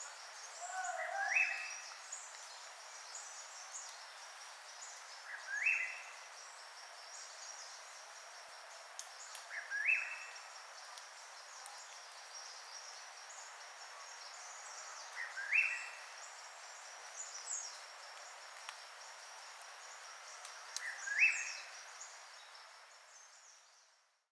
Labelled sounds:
Silver-eared Laughingthrush (Trochalopteron melanostigma)
- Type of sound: subsong